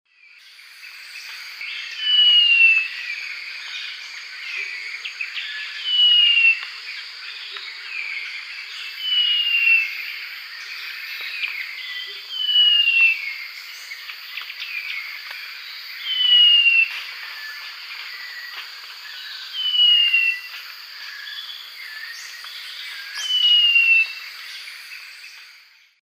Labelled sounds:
Tawny-crowned Greenlet (Tunchiornis ochraceiceps)
- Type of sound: song
- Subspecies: ferrugineifrons
- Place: Orellana: Right (s) bank Río Napo opposite 'La Selva Lodge' and 'Sacha Lodge', Ecuador
- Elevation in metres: 235